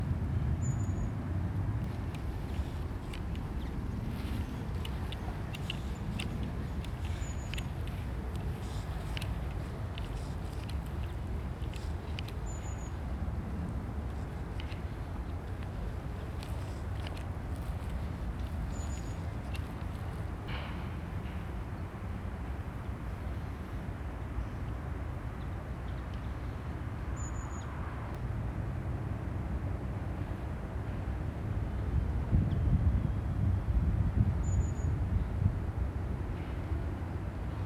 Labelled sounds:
Long-tailed Tit (Aegithalos caudatus)
- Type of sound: call
- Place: Siping Botanical Garden, Siping, Jilin, China
- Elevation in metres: 200
- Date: 2023-04-13 08:00